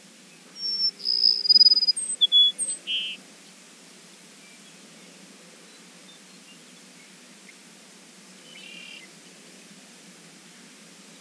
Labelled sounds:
Cassin's Sparrow (Peucaea cassinii)
- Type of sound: song